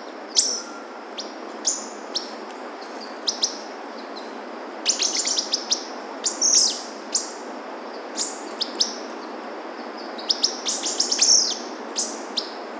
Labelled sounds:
Olive-green Tanager (Orthogonys chloricterus)